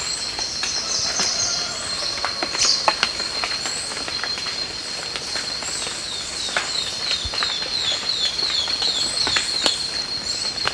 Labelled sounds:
Plain-winged Antwren (Myrmotherula behni)